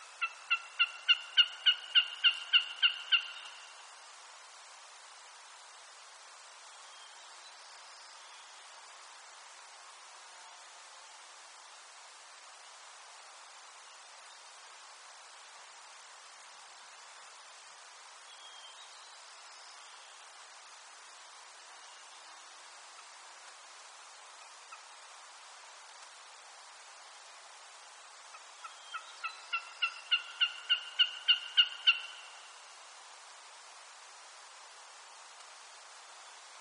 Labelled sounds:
Wilson's Snipe (Gallinago delicata)
- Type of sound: call